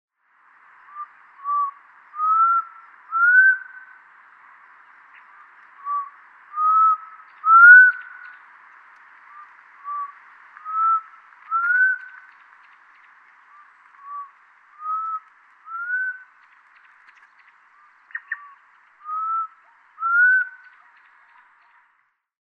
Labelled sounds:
Black Cuckoo (Cuculus clamosus)